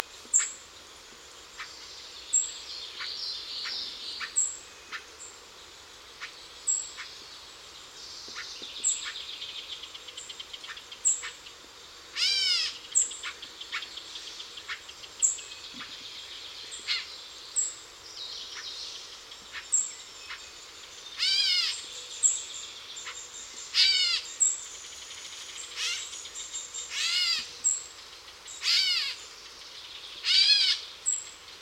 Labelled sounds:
Grey Catbird (Dumetella carolinensis)
- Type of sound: call
- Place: Pine Township (near Beverly Shores), Porter County, Indiana, United States
- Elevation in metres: 180
- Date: 2022-06-27 13:14